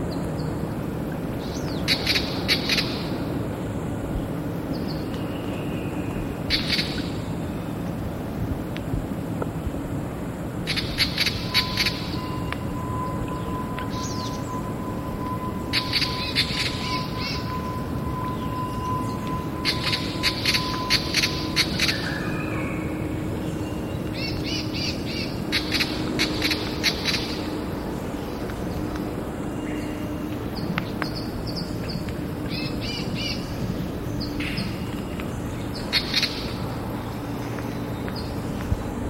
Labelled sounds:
Willie Wagtail (Rhipidura leucophrys)
- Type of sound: song